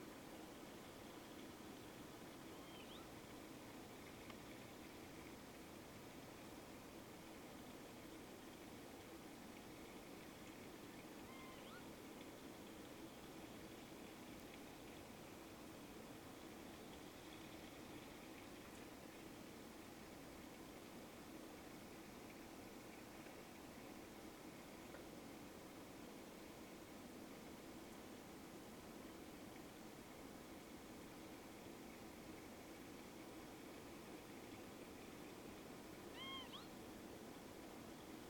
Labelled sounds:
Northern Lapwing (Vanellus vanellus)
- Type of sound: nocturnal flight call
- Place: BARONVILLE Ma campagne (near Beauraing), Namur, Wallonie, Belgium
- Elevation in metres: 180
- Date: 2022-02-22 03:21